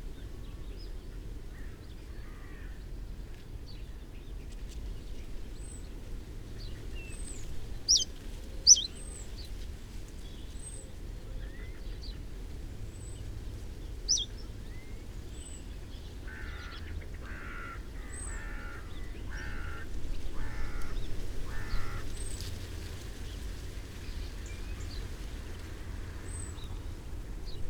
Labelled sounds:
Common Chiffchaff (Phylloscopus collybita)
- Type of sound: call